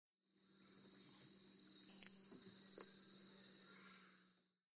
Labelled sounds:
Oriental Dwarf Kingfisher (Ceyx erithaca)